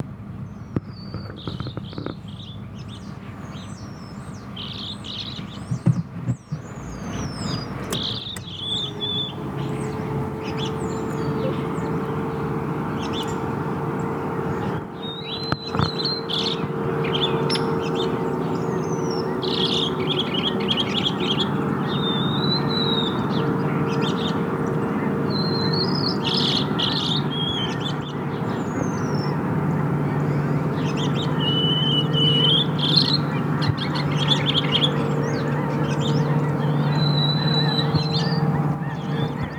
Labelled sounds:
Harris's Sparrow (Zonotrichia querula)
- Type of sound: song
- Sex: male
- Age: adult
- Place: Farm property (near Raymond), Lancaster County, Nebraska, United States
- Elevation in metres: 360
- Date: 2022-03-15 08:00
- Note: Bird in tree between road and a farmhouse that had bird feeders. Recording filtered at 100 Hz Highpass with amplitude norm. to -3.1 to remove some vehicle noise. (Recording made from car and a vehicle came along the road.) Bobwhite heard in distance, but it may not be audible on the recording